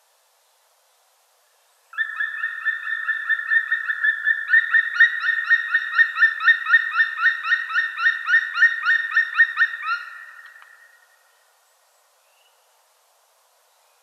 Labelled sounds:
Black Woodpecker (Dryocopus martius)
- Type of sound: call